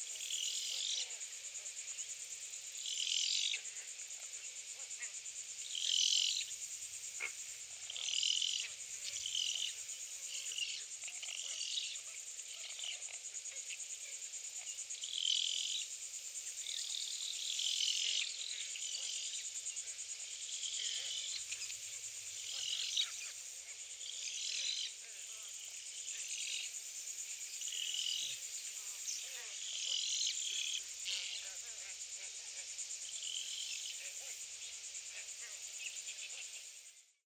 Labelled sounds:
American White Ibis (Eudocimus albus)
- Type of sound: begging call